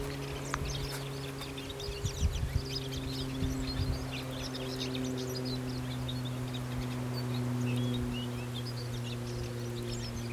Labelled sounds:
Lawrence's Goldfinch (Spinus lawrencei)
- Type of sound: song
- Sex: male
- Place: Salome, La Paz County, Arizona, United States
- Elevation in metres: 440
- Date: 2019-02-06 11:00
- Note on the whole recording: Recorded with iPhone XR using Rode Rec app. Amplification, high pass filter, and noise reduction used in Audacity